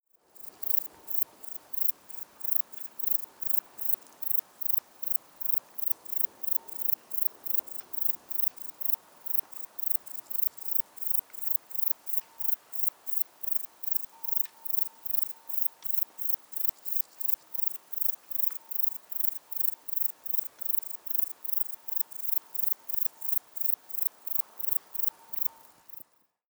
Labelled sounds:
Grey Bush-Cricket (Platycleis albopunctata)
- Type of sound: calling song
- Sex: male
- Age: adult
- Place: Puerto de la Fuenfria, Revenga, Segovia, Castilla y León, Spain
- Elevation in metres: 1800
- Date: 2017-07-14 14:00
- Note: Temperature unknown. High-pass filtered. dr100 mkIII + me66